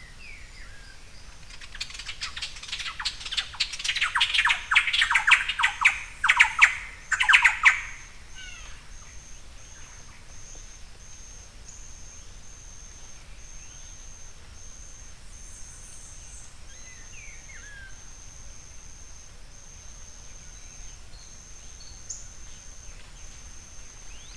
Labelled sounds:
Thrush-like Wren (Campylorhynchus turdinus)
- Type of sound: song